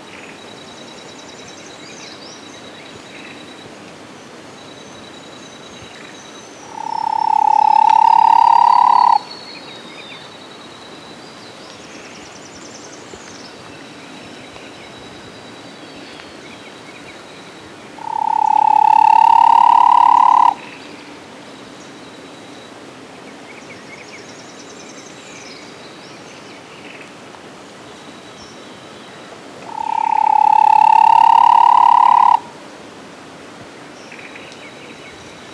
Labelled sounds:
White-breasted Tapaculo (Eleoscytalopus indigoticus)
- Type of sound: song